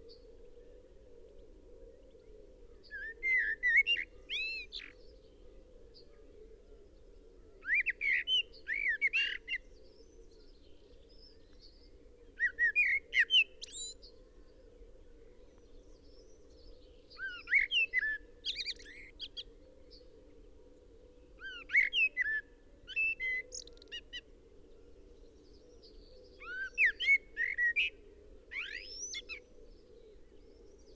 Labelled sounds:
Common Blackbird (Turdus merula)
- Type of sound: song